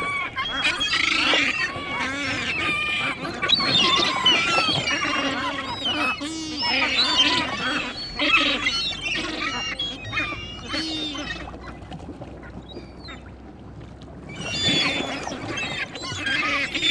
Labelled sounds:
Caspian Gull (Larus cachinnans)
- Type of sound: Call